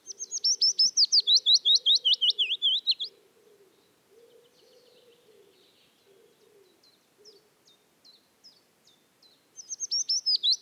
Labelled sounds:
Willow Warbler (Phylloscopus trochilus)
- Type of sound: song